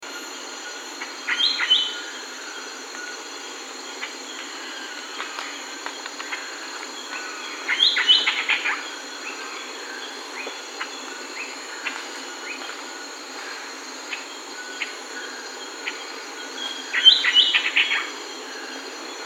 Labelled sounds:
Velvet-fronted Grackle (Lampropsar tanagrinus)
- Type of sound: call
- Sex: female, male
- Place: Carauari, State of Amazonas, Brazil
- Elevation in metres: 100
- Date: 2014-09-20 08:00